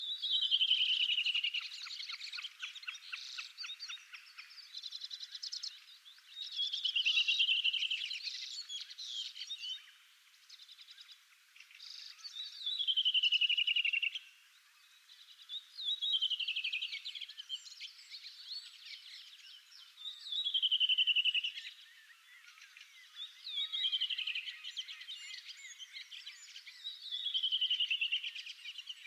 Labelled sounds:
Redwing (Turdus iliacus)
- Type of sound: song
- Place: Hamre stadion, Vannøya, Karlsøy, Troms, Norway
- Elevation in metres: 40
- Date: 2015-06-14 04:30